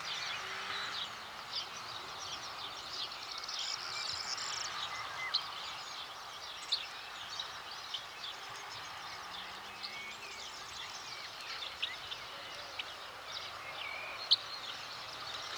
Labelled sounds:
Ortolan Bunting (Emberiza hortulana)
- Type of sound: flight call
- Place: Rogliano, Haute-Corse, Corse, France
- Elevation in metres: 0
- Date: 2023-04-29 09:00